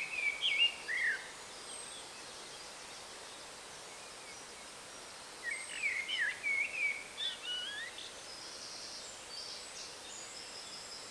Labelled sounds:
Common Blackbird (Turdus merula)
- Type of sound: song